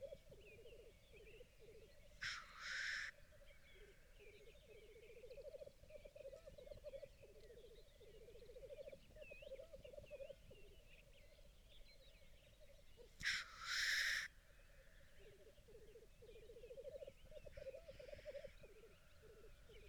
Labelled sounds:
Black Grouse (Lyrurus tetrix)